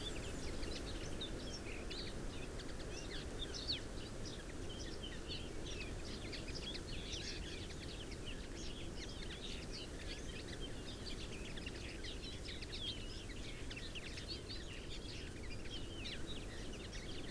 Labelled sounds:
Common Linnet (Linaria cannabina)